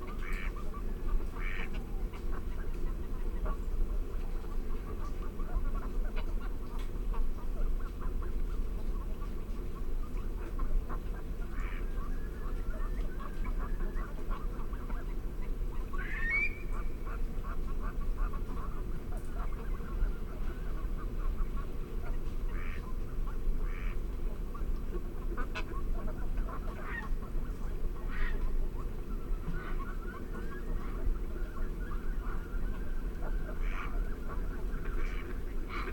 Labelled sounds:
Greylag Goose (Anser anser)
- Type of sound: call